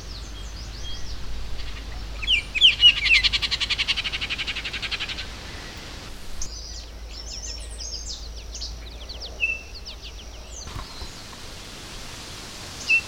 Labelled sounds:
Baltimore Oriole (Icterus galbula)